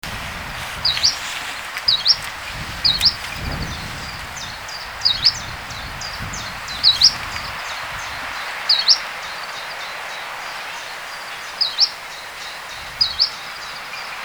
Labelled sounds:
Hume's Leaf Warbler (Phylloscopus humei)
- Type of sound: call
- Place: Katwijk, nachtegaallaan, Netherlands
- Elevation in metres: 5
- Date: 2012-04-11 09:00
- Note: A commonly heard two-toned call